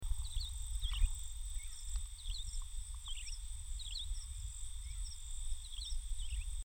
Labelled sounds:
Tawny-headed Swallow (Alopochelidon fucata)
- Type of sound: song
- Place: Faz. Verde Mar, Ribas do Rio Pardo, Mato Grosso do Sul, Brazil
- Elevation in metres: 380
- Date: 2012-09-14 05:30
- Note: FNJV 29484 - Casa da Floresta